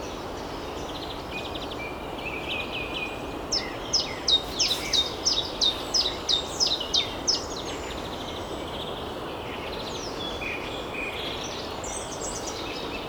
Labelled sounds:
Common Chiffchaff (Phylloscopus collybita)
- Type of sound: song